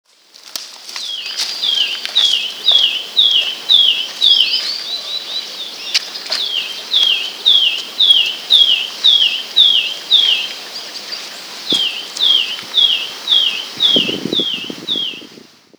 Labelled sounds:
Scrub Greenlet (Hylophilus flavipes)
- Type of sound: song
- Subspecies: viridiflavus
- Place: Playa del Rey wetlands, Puntarenas, Costa Rica
- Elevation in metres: 10
- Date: 2016-08-20 11:45
- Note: Single bird calling naturally. El Rey Marshes, Quepos. Costa Rica. Johan Chaves AUG 2016